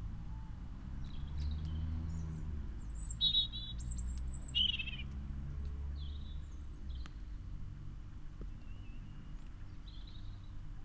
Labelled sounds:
European Robin (Erithacus rubecula)
- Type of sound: song